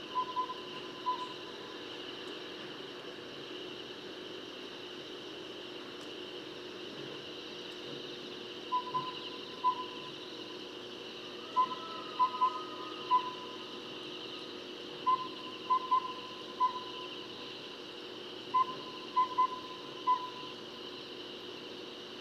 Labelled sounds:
Collared Owlet (Taenioptynx brodiei)
- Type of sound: song